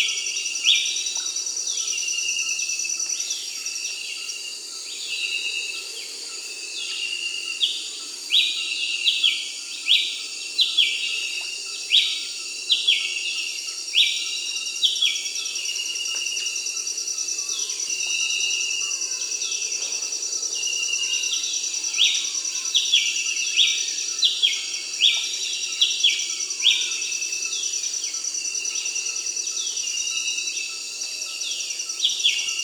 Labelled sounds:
Masked Crimson Tanager (Ramphocelus nigrogularis)
- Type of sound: song